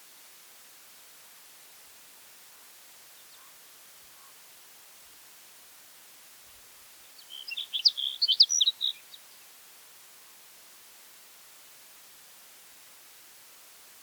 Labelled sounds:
Bell's Sparrow (Artemisiospiza belli)
- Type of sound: song